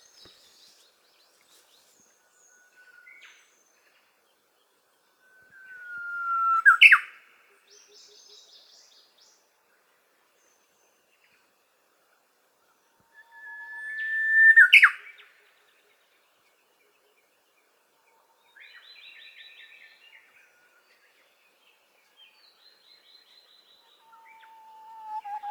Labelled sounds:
Japanese Bush Warbler (Horornis diphone)
- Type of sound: song